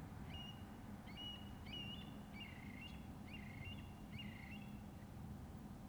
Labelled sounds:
Eurasian Stone-curlew (Burhinus oedicnemus)
- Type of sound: flight call, nocturnal flight call
- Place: Arrondissement de Nogent-sur-Marne (near Le Perreux-sur-Marne), Val-de-Marne, Île-de-France, France
- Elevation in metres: 50
- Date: 2023-10-04 22:30